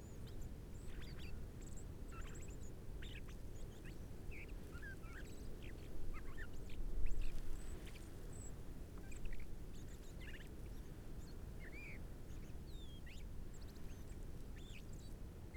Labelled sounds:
Common Blackbird (Turdus merula)